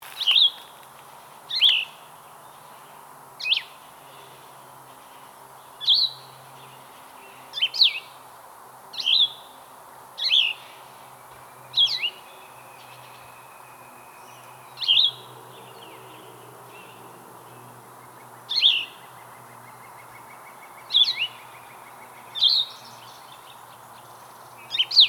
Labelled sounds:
Cassin's Vireo (Vireo cassinii)
- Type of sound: song
- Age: adult
- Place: Davis Creek Regional Park, Washoe County, Nevada, United States
- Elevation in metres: 1600
- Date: 2020-07-03 08:30
- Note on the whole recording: About 5m away in riparian vegetation near a pond